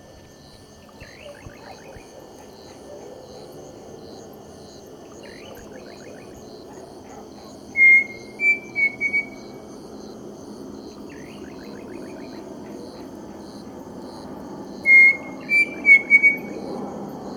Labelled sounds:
Pavonine Cuckoo (Dromococcyx pavoninus)
- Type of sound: song